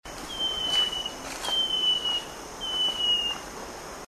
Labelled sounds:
White-eared Bronze Cuckoo (Chrysococcyx meyerii)
- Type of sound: call
- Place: Dablin Creek, Tabubil, Western Province, Papua New Guinea
- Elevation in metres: 800